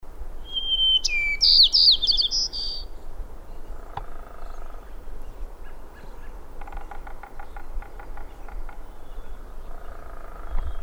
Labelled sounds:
White-crowned Sparrow (Zonotrichia leucophrys)
- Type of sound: song
- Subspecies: oriantha
- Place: Waterton Lakes National Park - Lonesome Lake, Alberta, Canada
- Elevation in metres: 1300
- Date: 2015-05-10 11:30
- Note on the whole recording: This appears to be the most widespread song type from dark-lored oriantha breeding in Waterton Lakes National Park